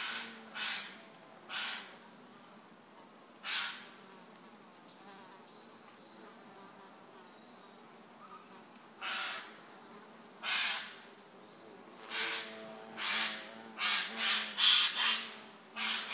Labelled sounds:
Eurasian Jay (Garrulus glandarius)
- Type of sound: call